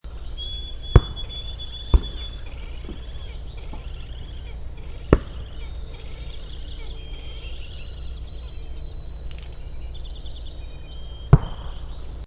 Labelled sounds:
Horned Grebe (Podiceps auritus)
- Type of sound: call, song
- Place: Wood Buffalo (near Fort McMurray), Division No. 16, Alberta, Canada
- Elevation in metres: 260
- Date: 2014-06-06 04:00
- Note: Sound between seconds 1 - 8. Sounds Waterfowl like